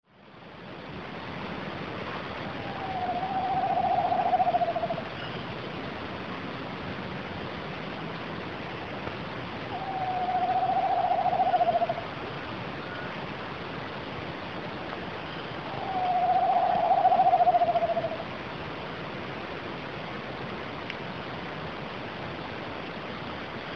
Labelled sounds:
Tawny Owl (Strix aluco)
- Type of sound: trilled call
- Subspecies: aluco
- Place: Risby, Denmark
- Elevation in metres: 26
- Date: 2011-03-19
- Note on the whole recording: One gave this call while the mate flew around giving 'VIK' call. Recorded with an I-phone